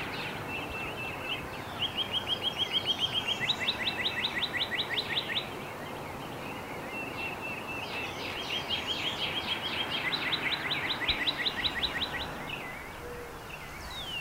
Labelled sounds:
Northern Cardinal (Cardinalis cardinalis)
- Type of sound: song